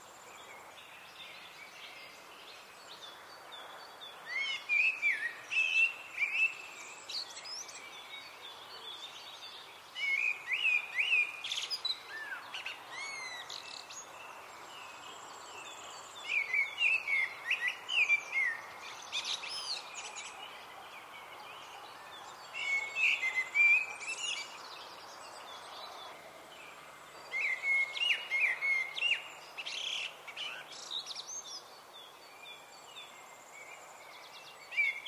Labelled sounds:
Common Blackbird (Turdus merula)
- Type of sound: song